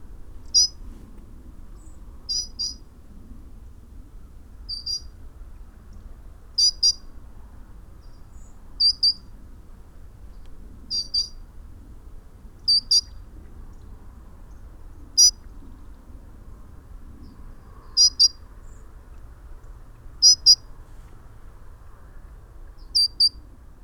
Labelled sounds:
Dunnock (Prunella modularis)
- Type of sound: call
- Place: Ryedale District (near Helperthorpe), North Yorkshire, England, United Kingdom
- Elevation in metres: 80
- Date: 2012-11-01 16:12